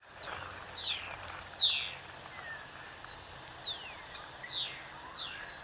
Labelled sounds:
Spotless Starling (Sturnus unicolor)
- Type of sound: song
- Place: Praia Dona Ana (near Lagos), Faro, Portugal
- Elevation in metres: 0
- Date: 2022-08-18 09:04